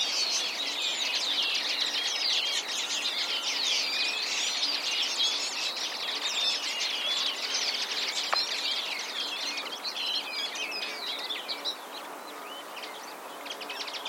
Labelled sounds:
Common Linnet (Linaria cannabina)